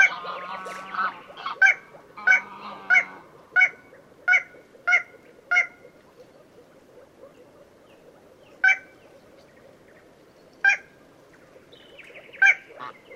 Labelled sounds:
Little Crake (Zapornia parva)
- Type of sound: song